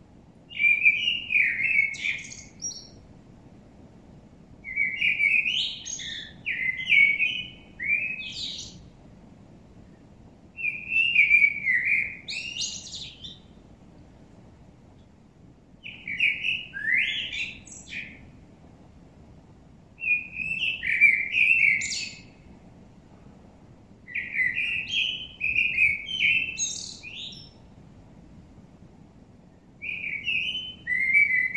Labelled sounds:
Common Blackbird (Turdus merula)
- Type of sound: song